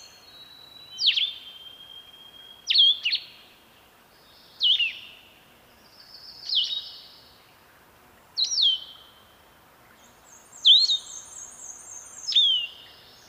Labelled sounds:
Blue-headed Vireo (Vireo solitarius)
- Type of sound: song